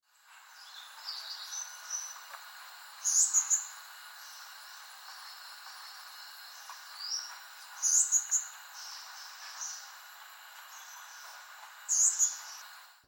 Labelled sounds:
Yellow-rumped Flowerpecker (Prionochilus xanthopygius)
- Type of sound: call
- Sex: male
- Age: adult
- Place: Rainforest Discovery Centre, Sabah, Malaysia
- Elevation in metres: 50
- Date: 2023-07-04 10:30